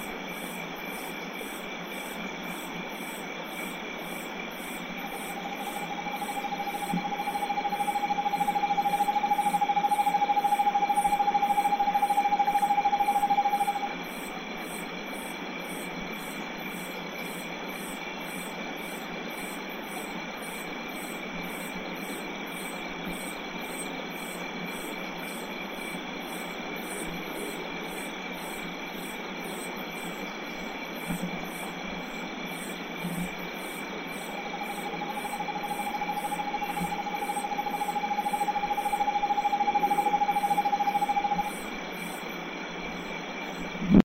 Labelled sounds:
Black-capped Screech Owl (Megascops atricapilla)
- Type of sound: song